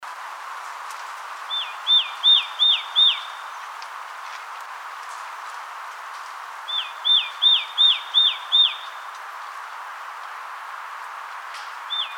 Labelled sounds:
Green-backed Tit (Parus monticolus)
- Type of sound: song
- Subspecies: legendrei
- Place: east of Ho Tuyen Lam Lake, Dalat Plateau, Lam Ha District, Lâm Đồng, Vietnam
- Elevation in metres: 1500
- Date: 2014-03-09 11:57